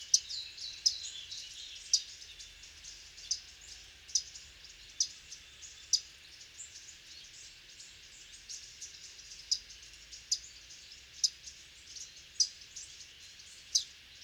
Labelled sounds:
MacGillivray's Warbler (Geothlypis tolmiei)
- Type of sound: call
- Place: Iztapalapa (near Ciudad de México), Ciudad de México, Mexico
- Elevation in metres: 2200
- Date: 2021-12-07 08:30